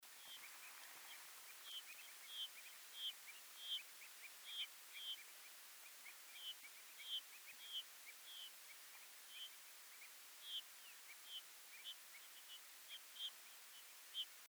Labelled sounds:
Bar-tailed Lark (Ammomanes cinctura)
- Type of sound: call, flight call
- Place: Hegra, AlUla, Al Madinah Province, Saudi Arabia
- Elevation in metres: 950
- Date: 2021-12-14 09:29
- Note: On ground, then in flight